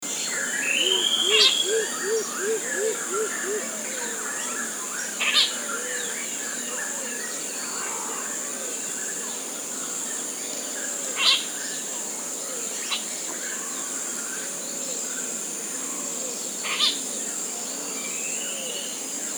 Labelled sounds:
White-browed Triller (Lalage moesta)
- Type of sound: call
- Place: Tanimbar Islands: site 3 (approx location), Indonesia
- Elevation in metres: 60
- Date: 2013-10-31 16:00